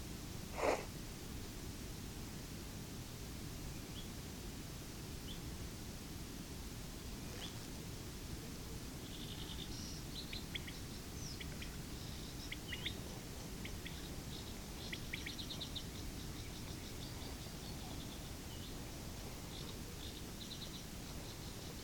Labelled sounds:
Common Quail (Coturnix coturnix)
- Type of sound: song